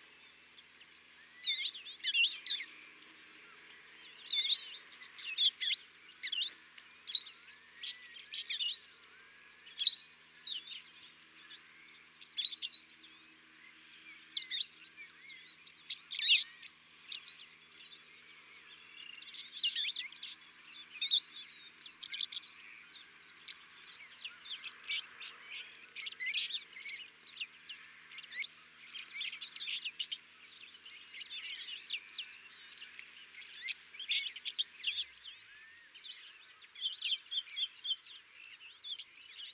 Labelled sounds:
Kenya Sparrow (Passer rufocinctus)
- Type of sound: call
- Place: Eluanata dam, Monduli, Tanzania
- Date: 2019-11-09 07:00